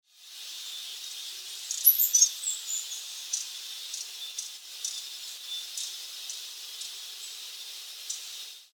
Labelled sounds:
Rufous-tailed Hummingbird (Amazilia tzacatl)
- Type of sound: call, flight call
- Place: Reserva Las Tangaras, Mindo, Pichincha, Ecuador
- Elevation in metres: 1400
- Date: 2013-12-11 14:07